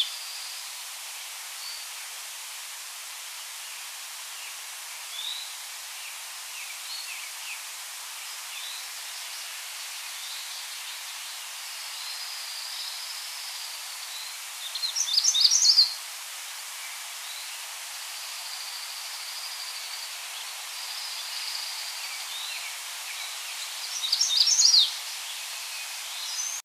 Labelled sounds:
Magnolia Warbler (Setophaga magnolia)
- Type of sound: song